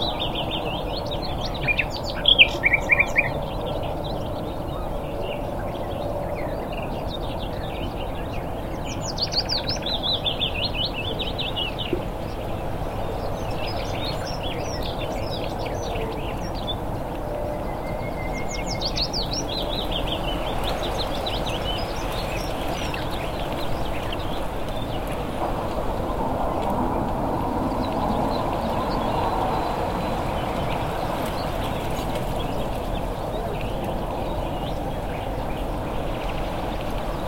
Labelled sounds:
Willow Warbler (Phylloscopus trochilus)
- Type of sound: song